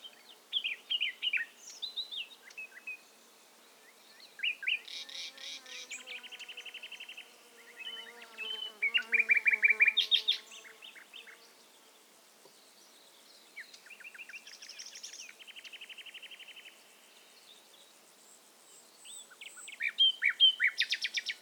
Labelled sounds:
Common Nightingale (Luscinia megarhynchos)
- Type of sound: song